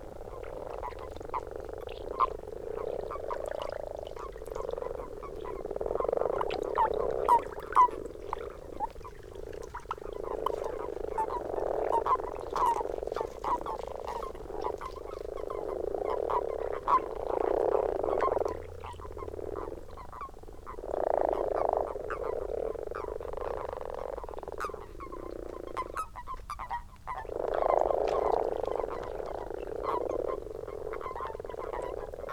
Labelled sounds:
Common Frog (Rana temporaria)
- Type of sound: advertisement call